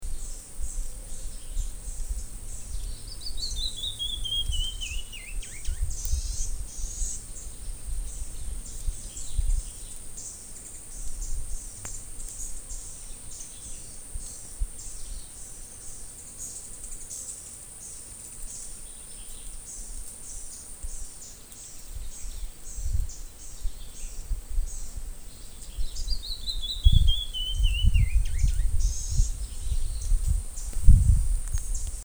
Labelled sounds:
Canyon Wren (Catherpes mexicanus)
- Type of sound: song
- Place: Rio Verde, Maricopa County, Arizona, United States
- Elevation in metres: 700
- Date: 2018-04-13 13:30
- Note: Two songs from a close canyon wren